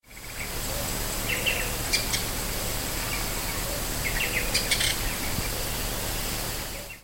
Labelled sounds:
Freckle-breasted Woodpecker (Dendrocopos analis)
- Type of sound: call
- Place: Baluran National Park, Java, Indonesia
- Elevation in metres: 100